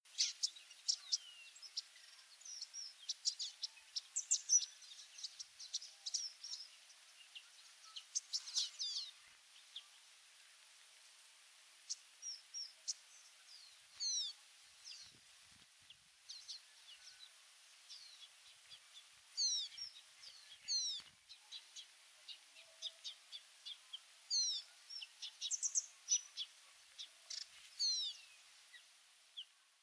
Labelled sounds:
Black-rumped Waxbill (Estrilda troglodytes)
- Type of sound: call
- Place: Campement Kangaba, Koulikoro, Mali
- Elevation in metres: 400
- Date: 2016-01-10 08:30